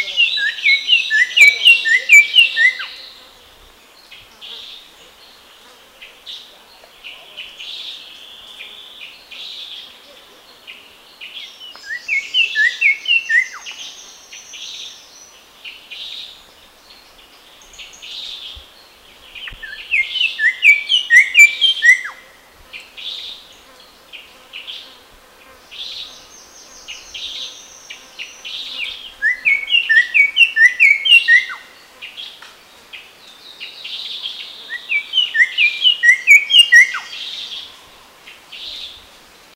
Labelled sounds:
Lesser Vasa Parrot (Coracopsis nigra)
- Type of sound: song